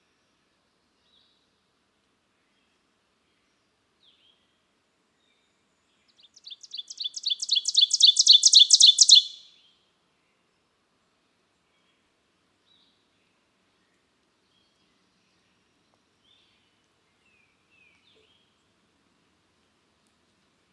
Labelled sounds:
Ovenbird (Seiurus aurocapilla)
- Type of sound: song